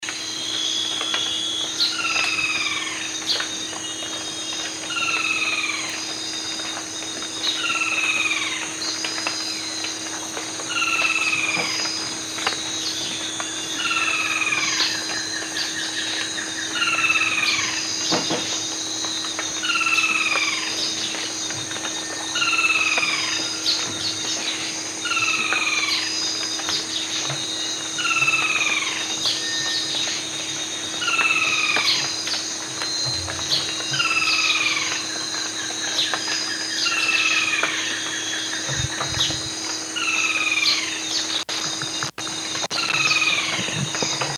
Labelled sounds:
Chestnut-crowned Foliage-gleaner (Automolus rufipileatus)
- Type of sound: song
- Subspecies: consobrinus
- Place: Pastaza: Kapawi area, left bank Río Pastaza, Ecuador
- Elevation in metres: 210
- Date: 1996-10-25 05:55